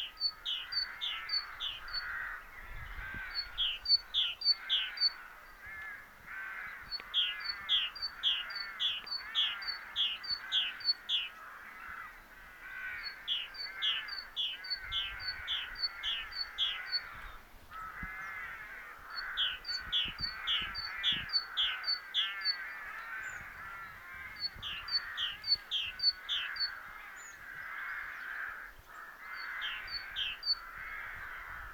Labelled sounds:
Great Tit (Parus major)
- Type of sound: song